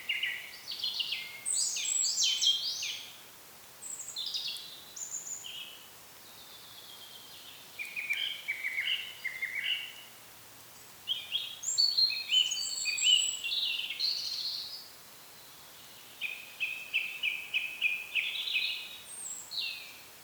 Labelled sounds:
Song Thrush (Turdus philomelos)
- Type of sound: song